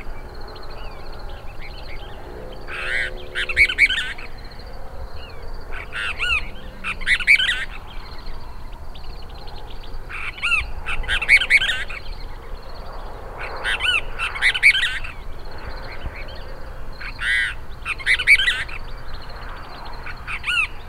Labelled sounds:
Cassin's Kingbird (Tyrannus vociferans)
- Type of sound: dawn song